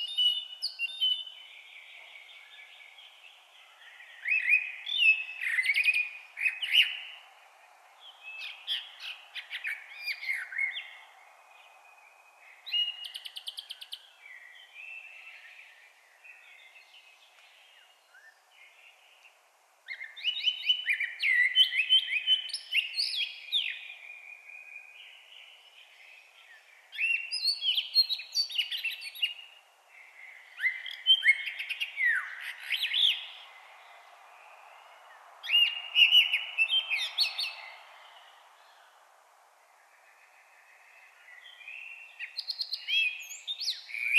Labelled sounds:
Chinese Blackbird (Turdus mandarinus)